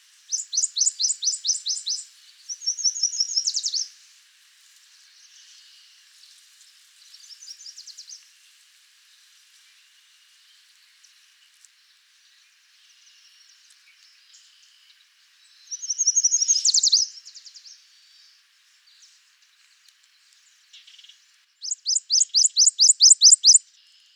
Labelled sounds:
Prothonotary Warbler (Protonotaria citrea)
- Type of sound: song
- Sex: male
- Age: adult
- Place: Magee Marsh - boardwalk, Lucas County, Ohio, United States
- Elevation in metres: 170
- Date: 2023-05-15 12:17
- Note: two songs from eight meters up in a willow tree; different from recorded before